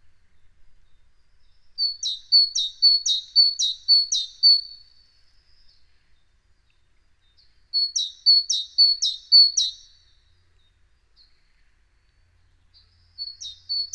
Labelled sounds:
Great Tit (Parus major)
- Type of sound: song